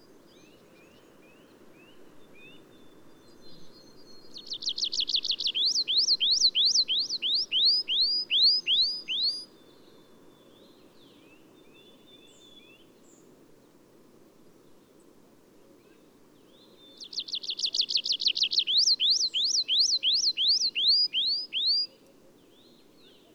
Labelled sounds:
Tree Pipit (Anthus trivialis)
- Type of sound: song